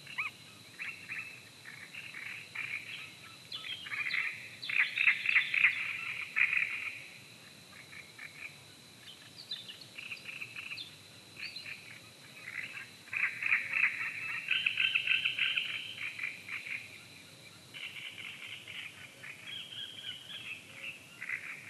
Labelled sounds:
Great Reed Warbler (Acrocephalus arundinaceus)
- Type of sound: song